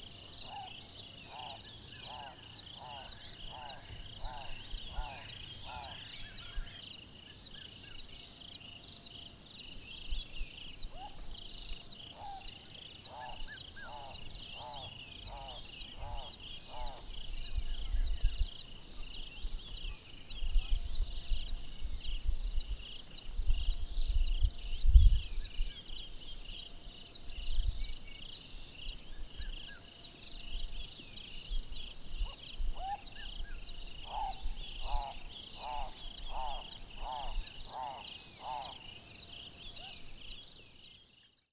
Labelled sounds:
Schalow's Turaco (Tauraco schalowi)
- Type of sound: call